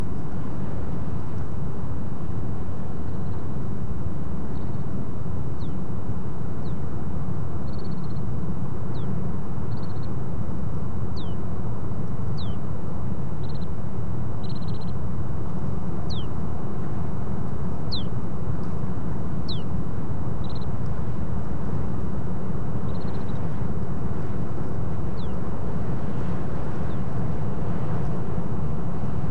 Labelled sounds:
Snow Bunting (Plectrophenax nivalis)
- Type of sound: flight call
- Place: Tory Island, County Donegal, County Donegal, Ireland
- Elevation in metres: 10
- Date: 2021-10-19 08:30